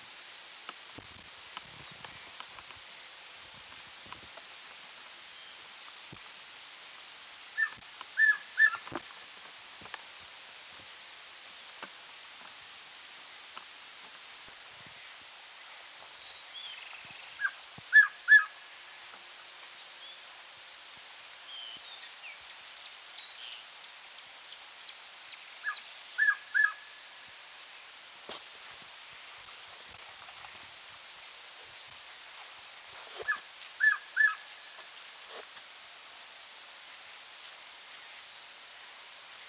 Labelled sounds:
Tawny Antpitta (Grallaria quitensis)
- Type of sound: song